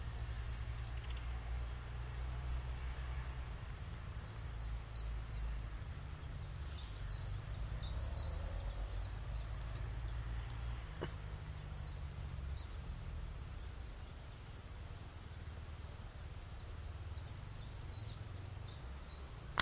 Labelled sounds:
Common Chiffchaff (Phylloscopus collybita)
- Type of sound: song
- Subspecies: collybita
- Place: Gmina Kęty (near Malec), Powiat oświęcimski, Małopolskie, Poland
- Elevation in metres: 260
- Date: 2021-04-11 12:55